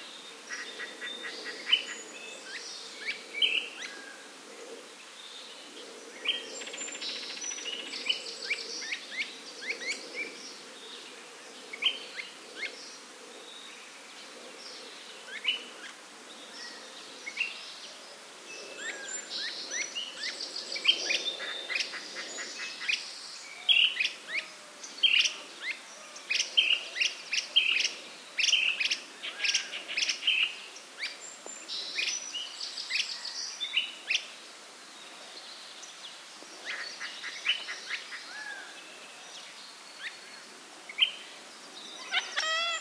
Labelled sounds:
Nutting's Flycatcher (Myiarchus nuttingi)
- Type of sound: call